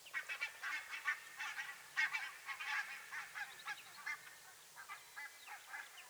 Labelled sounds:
Barnacle Goose (Branta leucopsis)
- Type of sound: flight call
- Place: Nyköping Municipality, Södermanlands län, Sweden
- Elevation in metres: 30
- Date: 2023-04-07 06:57
- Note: HPF3000